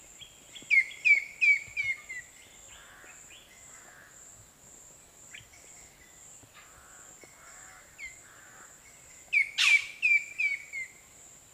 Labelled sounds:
Blue-breasted Kingfisher (Halcyon malimbica)
- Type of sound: song
- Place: Auberge du lac de Koba, Guinea
- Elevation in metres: 0
- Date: 2022-02-13 09:30